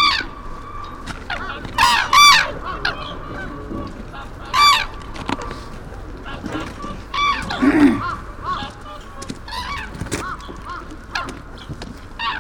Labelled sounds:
Red-crowned Crane (Grus japonensis)
- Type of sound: call